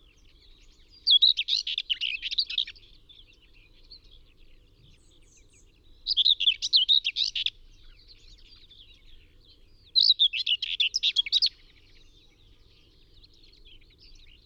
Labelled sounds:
Common Whitethroat (Curruca communis)
- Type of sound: song